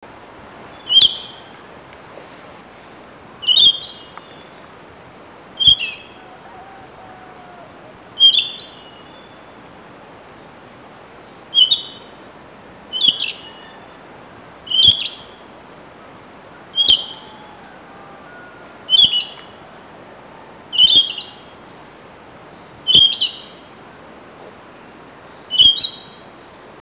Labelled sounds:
Glossy-black Thrush (Turdus serranus)
- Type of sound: song
- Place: Huiquilla (ACP) - Amazonas, Peru
- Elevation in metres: 2500